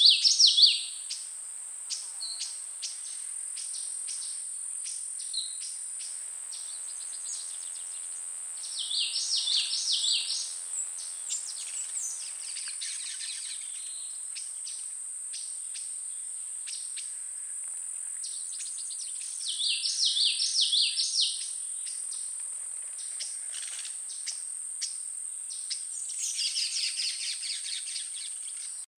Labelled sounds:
Abert's Towhee (Melozone aberti)